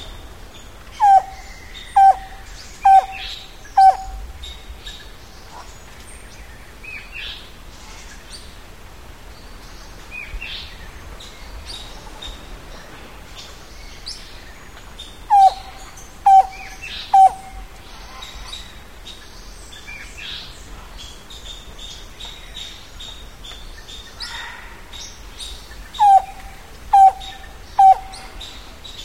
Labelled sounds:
Amazonian Antpitta (Hylopezus berlepschi)
- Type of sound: Song